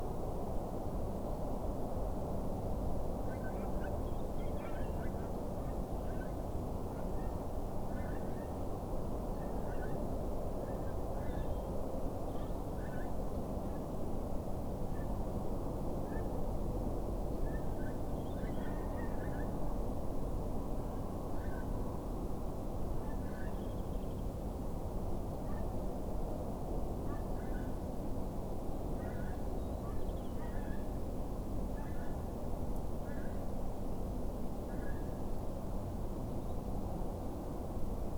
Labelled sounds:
Pink-footed Goose (Anser brachyrhynchus)
- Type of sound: nocturnal flight call
- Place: Great Britain (near Huddersfield), West Yorkshire, England, United Kingdom
- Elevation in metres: 150
- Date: 2022-03-24 02:54